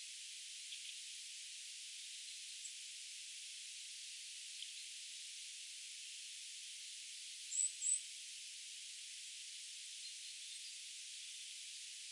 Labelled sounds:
Goldcrest (Regulus regulus)
- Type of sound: call